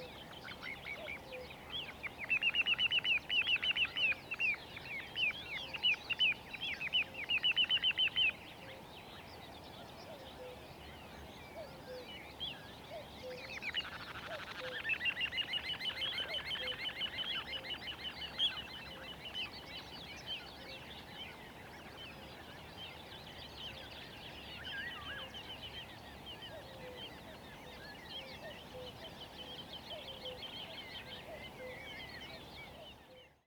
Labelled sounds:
Little Ringed Plover (Charadrius dubius)